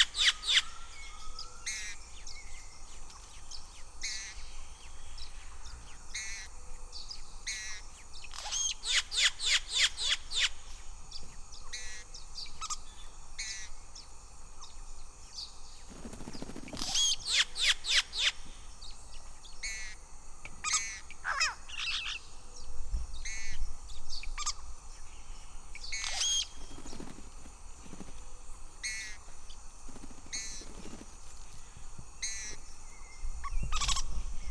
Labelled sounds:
Yellow-rumped Cacique (Cacicus cela)